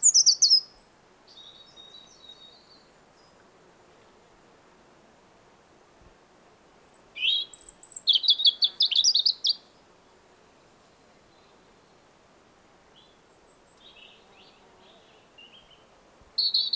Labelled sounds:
European Robin (Erithacus rubecula)
- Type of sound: song